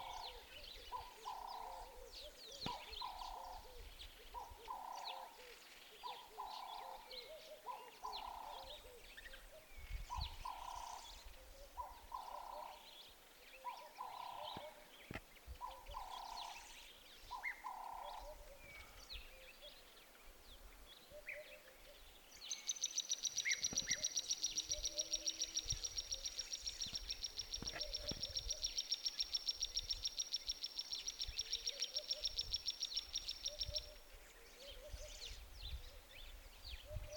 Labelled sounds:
Ring-necked Dove (Streptopelia capicola)
- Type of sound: call